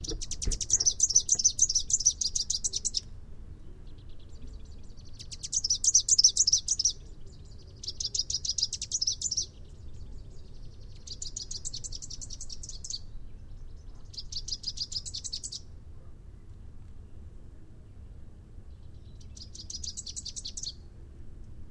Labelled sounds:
Rufous-capped Warbler (Basileuterus rufifrons)
- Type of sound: song
- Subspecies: rufifrons
- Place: Aquila, Veracruz, Mexico
- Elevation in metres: 2100
- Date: 2015-08-02 07:30